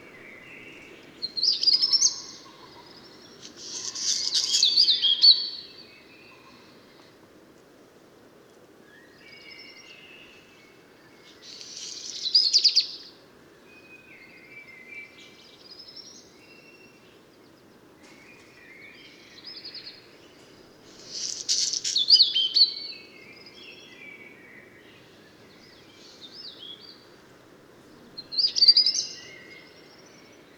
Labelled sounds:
Black Redstart (Phoenicurus ochruros)
- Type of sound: song